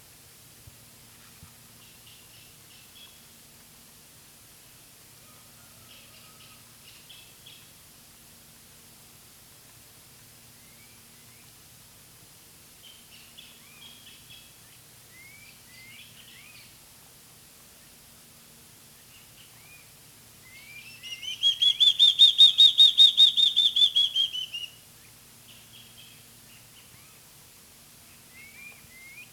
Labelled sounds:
Large-tailed Antshrike (Mackenziaena leachii)
- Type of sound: song